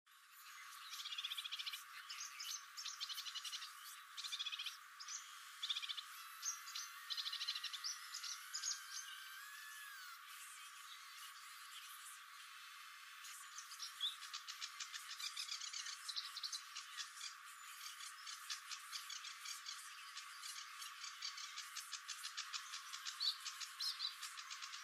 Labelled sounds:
Sedge Warbler (Acrocephalus schoenobaenus)
- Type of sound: song
- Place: parque del alamillo, sevilla, andalucía, Spain
- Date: 2015-04-06